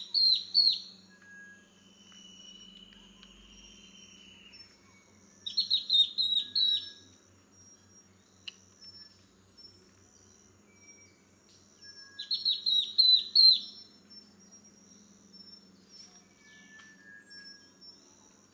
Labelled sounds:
Black-throated Antbird (Myrmophylax atrothorax)
- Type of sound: song